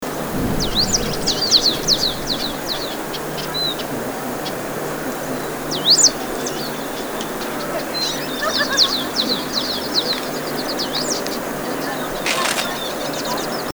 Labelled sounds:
Stripe-tailed Yellow Finch (Sicalis citrina)
- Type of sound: canto
- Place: Morro do Pai Inácio, Palmeiras-BA, Bahia, Brazil
- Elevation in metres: 950
- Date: 2016-03-15 17:20
- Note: remarks:reverb no paredão (1100m); habitat:Campo Rupestre; recorder:Sony PCM-M10; microphone:Sennheiser ME-066; volume setting:6.; weather:Ensolarado